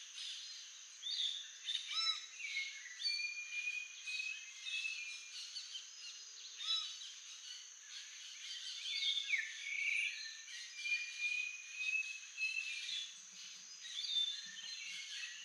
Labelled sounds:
Striped Cuckoo (Tapera naevia)
- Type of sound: song